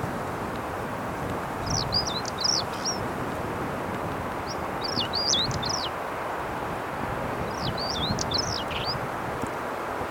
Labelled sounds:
European Stonechat (Saxicola rubicola)